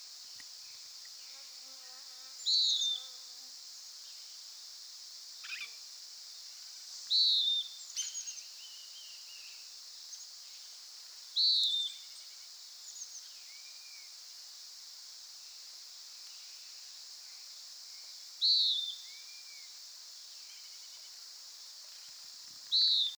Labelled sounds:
Western Wood Pewee (Contopus sordidulus)
- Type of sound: call